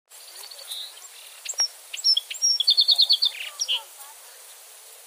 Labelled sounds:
Song Sparrow (Melospiza melodia)
- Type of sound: song
- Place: Chincoteague National Wildlife Refuge, Accomack County, Virginia, United States
- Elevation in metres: 0
- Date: 2016-11-05 11:30
- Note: Bird singing in the marsh, not seen. Filtered and amplified